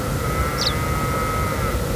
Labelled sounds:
Tawny Pipit (Anthus campestris)
- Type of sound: flight call
- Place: Herk-de-Stad, Limburg, Vlaanderen, Belgium
- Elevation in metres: 20
- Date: 2019-08-21 07:00